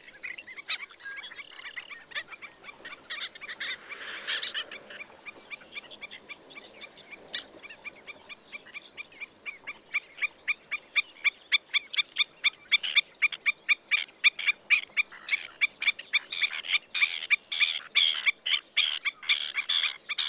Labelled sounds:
Black-necked Stilt (Himantopus mexicanus)